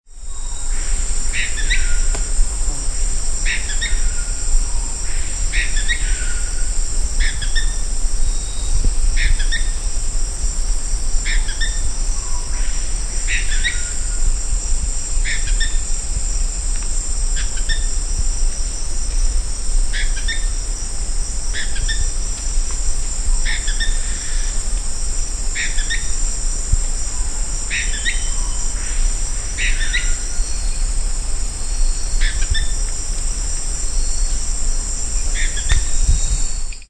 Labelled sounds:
Dwarf Tyrant-Manakin (Tyranneutes stolzmanni)
- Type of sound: song
- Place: ACTS, Loreto, Peru
- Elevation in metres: 120
- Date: 2010-06-16 9:35
- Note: Heard this three-noted variation at least twice here